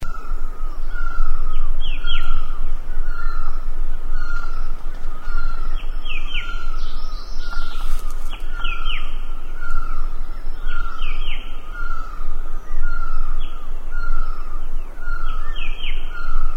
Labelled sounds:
Blyth's Shrike-babbler (Pteruthius aeralatus)
- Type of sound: song
- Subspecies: validirostris
- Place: Eaglenest Wildlife Sanctuary, Arunachal Pradesh, India
- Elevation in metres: 2150
- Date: 2011-04-16 17:00
- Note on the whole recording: Taxonomy of White-browed Shrike-Babbler is under review - the various taxa probably represent at least 3-4 species